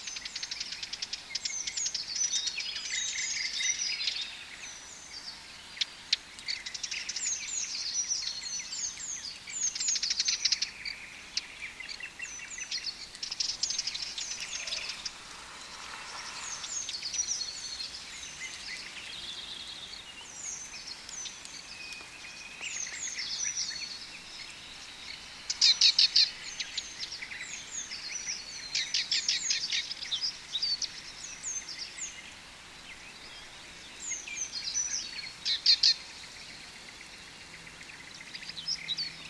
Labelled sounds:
Sardinian Warbler (Curruca melanocephala)